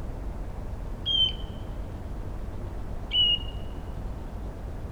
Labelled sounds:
European Golden Plover (Pluvialis apricaria)
- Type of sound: nocturnal flight call
- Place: Arrondissement de Meaux (near Mouroux), Seine-et-Marne, Île-de-France, France
- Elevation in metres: 110
- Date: 2024-01-27 03:33